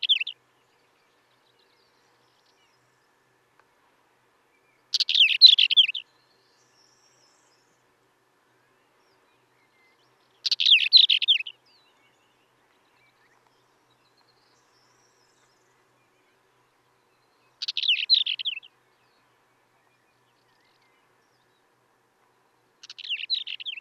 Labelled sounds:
Western Black-eared Wheatear (Oenanthe hispanica)
- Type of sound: song